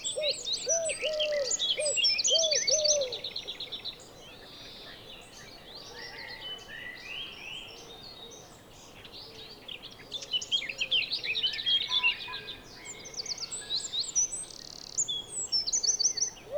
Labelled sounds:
Eurasian Collared Dove (Streptopelia decaocto)
- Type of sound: song